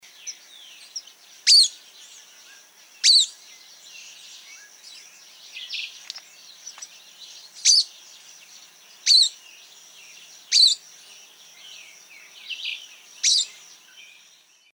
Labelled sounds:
Restinga Tyrannulet (Phylloscartes kronei)
- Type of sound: call
- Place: Cananeia, SP, Brazil
- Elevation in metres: 10
- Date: 2001-12-02 08:15